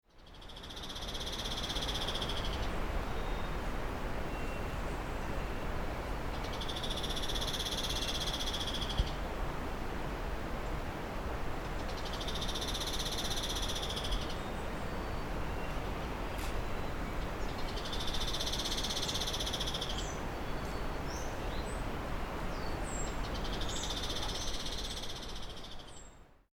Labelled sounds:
Peruvian Treehunter (Thripadectes scrutator)
- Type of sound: song
- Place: 'Museum Road', Leimebamba, below Abra Barro Negro, Peru
- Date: 2008-11-12 12:00